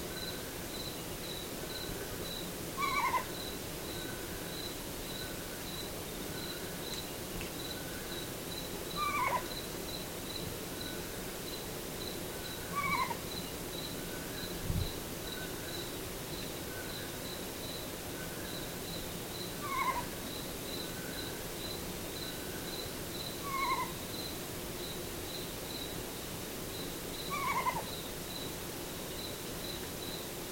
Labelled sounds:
Western Screech Owl (Megascops kennicottii)